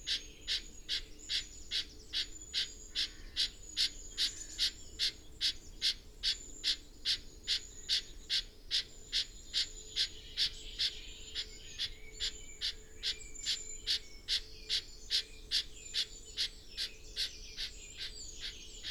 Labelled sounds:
Red-legged Partridge (Alectoris rufa)
- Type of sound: call